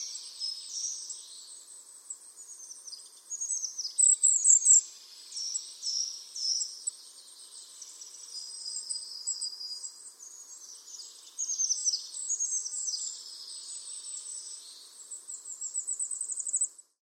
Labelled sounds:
Goldcrest (Regulus regulus)